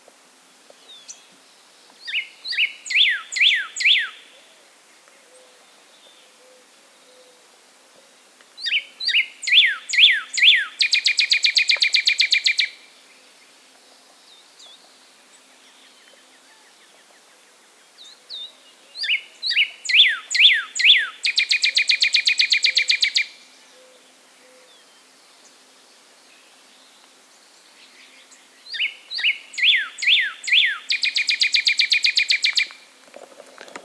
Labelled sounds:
Northern Cardinal (Cardinalis cardinalis)
- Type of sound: song
- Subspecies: superbus
- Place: Santa Maria River, La Paz County, Arizona, United States
- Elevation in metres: 380
- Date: 2015-03-18 07:45
- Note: Bird was singing from mesquite edge of riparian area, making a circuit of its territory. Same individual as XC233122. Recording amplified